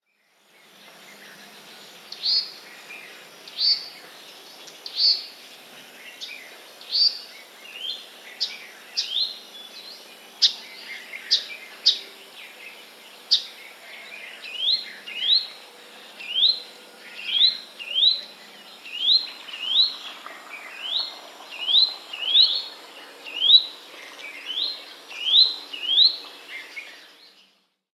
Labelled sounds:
Vanikoro Flycatcher (Myiagra vanikorensis)
- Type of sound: call, song
- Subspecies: rufiventris
- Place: Sabeto Road, Western Division, Fiji
- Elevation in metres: 30
- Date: 2017-04-27 07:00